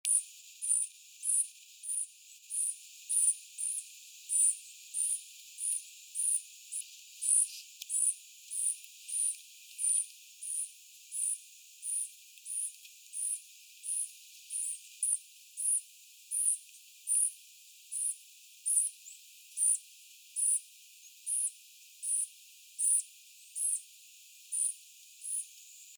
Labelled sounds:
Slaty Brushfinch (Atlapetes schistaceus)
- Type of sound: call
- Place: Planada Buthraupis - Florencia, Caqueta, Colombia
- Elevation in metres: 2300
- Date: 2021-12-02 13:30